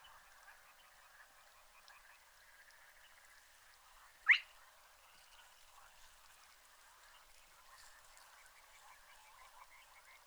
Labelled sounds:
Spotted Crake (Porzana porzana)
- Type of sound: song